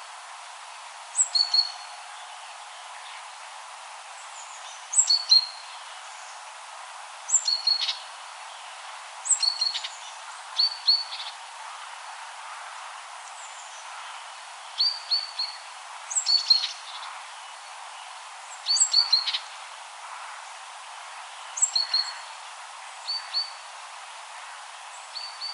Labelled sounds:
Great Tit (Parus major)
- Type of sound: call